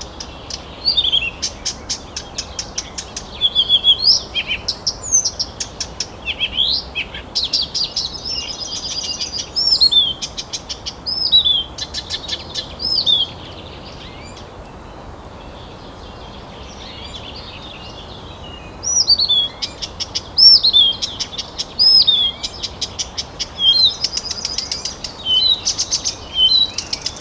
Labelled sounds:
Blyth's Reed Warbler (Acrocephalus dumetorum)
- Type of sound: song